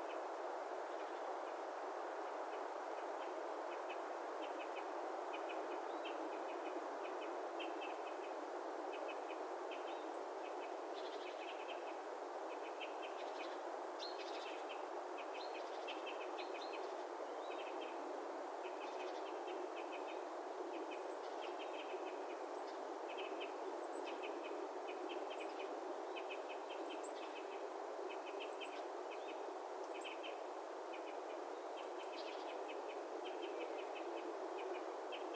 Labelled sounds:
Red Crossbill (Loxia curvirostra)
- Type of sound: call